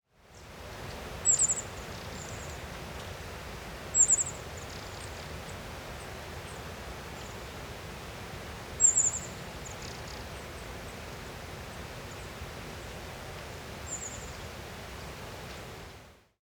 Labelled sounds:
Rufous-fronted Bushtit (Aegithalos iouschistos)
- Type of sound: call
- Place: Polangpati, Rasuwa, Bagmati Province, Nepal
- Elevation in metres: 3100
- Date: 2023-03-05 14:00